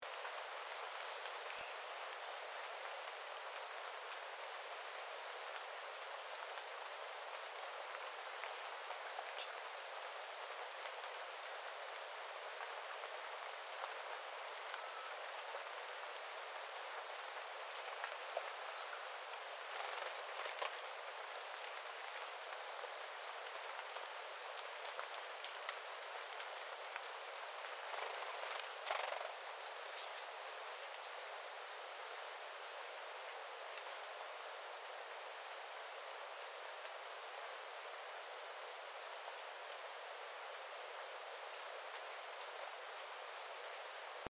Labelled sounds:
Purplish-mantled Tanager (Iridosornis porphyrocephalus)
- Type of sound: call, song
- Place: Reserva Natural Cerro El Ingles, Valle del Cauca, Colombia
- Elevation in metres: 1900
- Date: 2008-07-30 11:35
- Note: songs and calls from two birds part of a small flock of this species